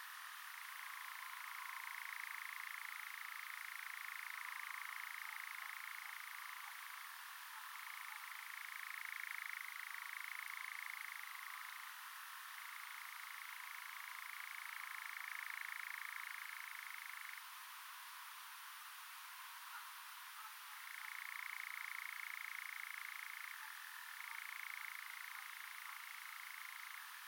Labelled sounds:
European Nightjar (Caprimulgus europaeus)
- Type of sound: song
- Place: Dinéault, Finistère, Bretagne, France
- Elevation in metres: 180
- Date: 2016-06-09 23:00